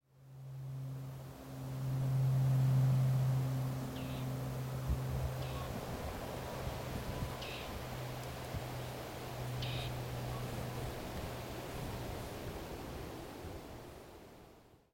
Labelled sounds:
Dartford Warbler (Curruca undata)
- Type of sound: alarm call, call
- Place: Alvega e Concavada (near Concavada), Abrantes, Santarém, Portugal
- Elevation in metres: 100
- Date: 2021-02-01 12:00